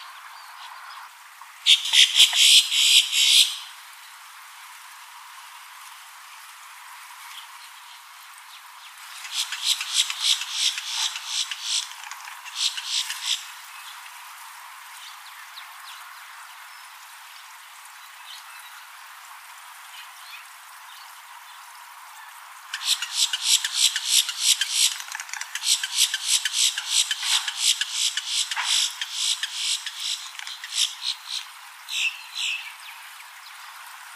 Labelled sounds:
Boat-tailed Grackle (Quiscalus major)
- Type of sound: song